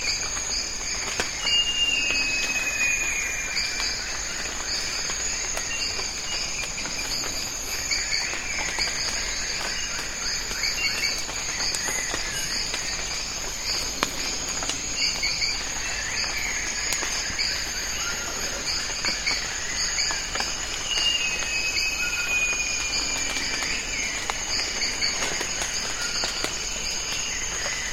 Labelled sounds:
Great Jacamar (Jacamerops aureus)
- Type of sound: song
- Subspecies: ridgwayi
- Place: Bacia 260, Santarem PA, Brazil
- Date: 2011-02-07 06:00